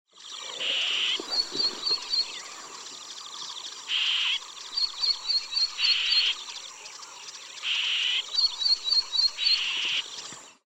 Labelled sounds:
Indian Grassbird (Graminicola bengalensis)
- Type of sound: call
- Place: Manas National Park, Assam, India
- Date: 2018-04-09 07:00